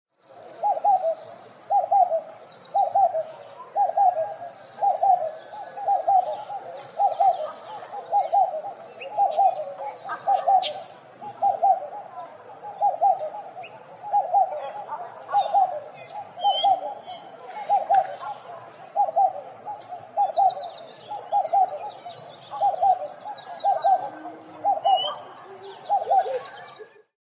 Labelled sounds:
Vinaceous Dove (Streptopelia vinacea)
- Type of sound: song
- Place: Gibe Gorge, Ethiopia
- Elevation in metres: 1130
- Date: 2011-02-21 08:25